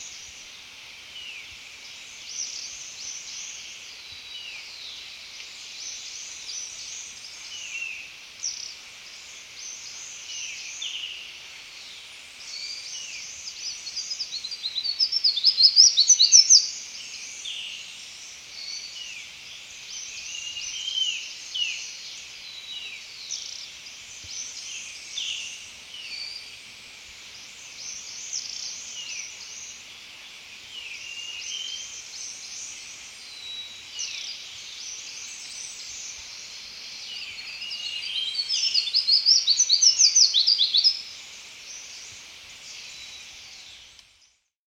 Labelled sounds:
Golden-fronted Whitestart (Myioborus ornatus)
- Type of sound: song